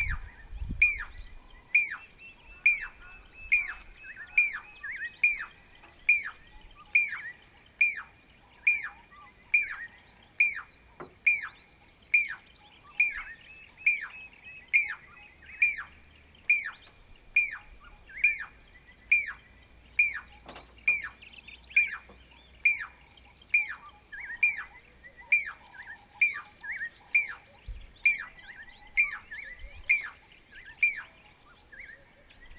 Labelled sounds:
Jacobin Cuckoo (Clamator jacobinus)
- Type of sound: call